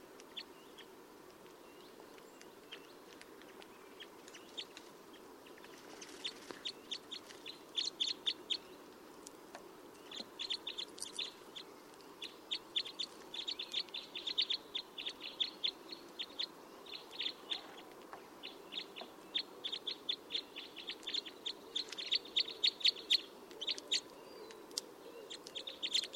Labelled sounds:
Two-barred Crossbill (Loxia leucoptera)
- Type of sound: call